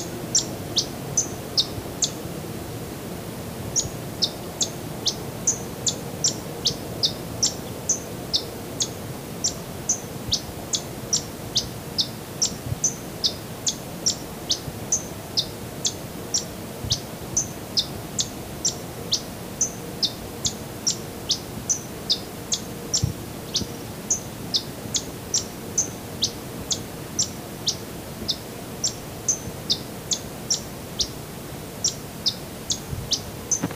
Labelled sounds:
White-vented Violetear (Colibri serrirostris)
- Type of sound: song